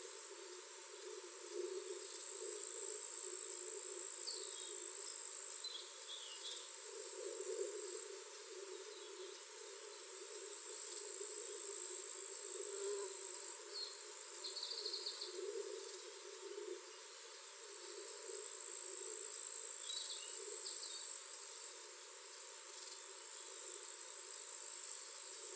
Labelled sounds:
European Robin (Erithacus rubecula)
- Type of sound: song